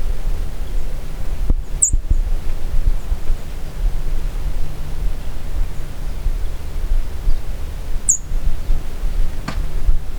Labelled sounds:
American Tree Sparrow (Spizelloides arborea)
- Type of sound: call